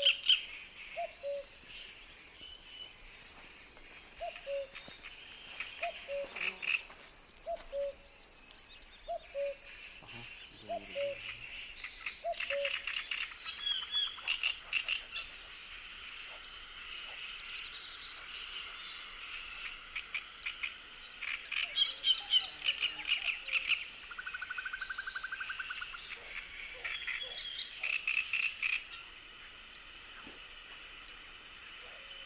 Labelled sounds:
Common Cuckoo (Cuculus canorus)